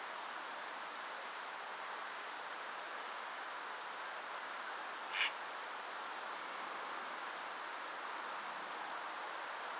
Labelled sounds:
Purple Heron (Ardea purpurea)
- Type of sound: nocturnal flight call
- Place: Montreuil, Seine-Saint-Denis, Île-de-France, France
- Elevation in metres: 120
- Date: 2021-06-05 22:30